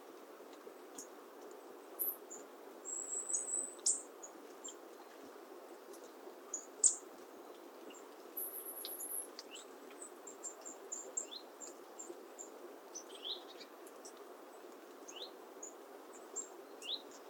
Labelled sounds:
Common Firecrest (Regulus ignicapilla)